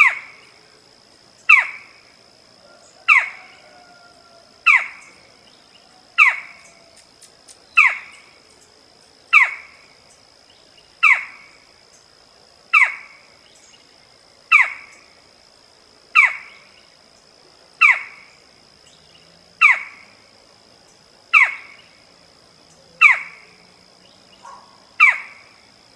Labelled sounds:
Barred Forest Falcon (Micrastur ruficollis)